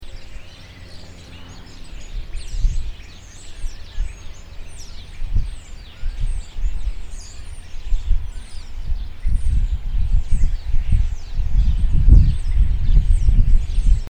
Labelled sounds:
Common Starling (Sturnus vulgaris)
- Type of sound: call
- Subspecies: zetlandicus
- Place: Virkie, Shetland Islands, Scotland, United Kingdom
- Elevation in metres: 20
- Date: 2020-01-09 14:30